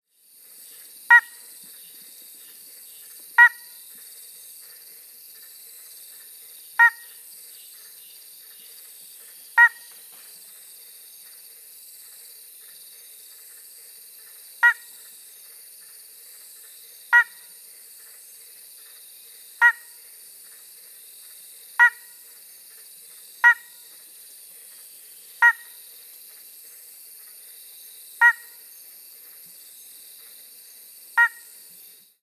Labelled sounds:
Marbled Frog (Limnodynastes convexiusculus)
- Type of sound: advertisement call
- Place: Julatten, Mareeba Shire, Queensland, Australia
- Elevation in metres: 420
- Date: 2020-01-15 20:30